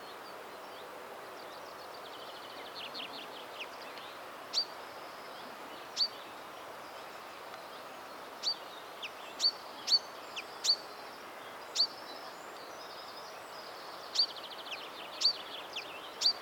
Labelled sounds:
Marsh Warbler (Acrocephalus palustris)
- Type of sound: song